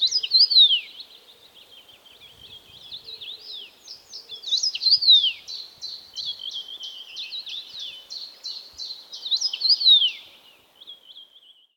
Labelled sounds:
Common Rosefinch (Carpodacus erythrinus)
- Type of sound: song